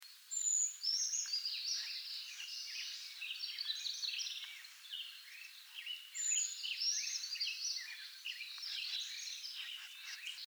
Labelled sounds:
Brown Creeper (Certhia americana)
- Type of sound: song
- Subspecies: albescens
- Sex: male
- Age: adult
- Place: West Turkey Creek, Chiricahua Mtns, Cochise County, Arizona, United States
- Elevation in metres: 1900
- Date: 2020-07-01 07:51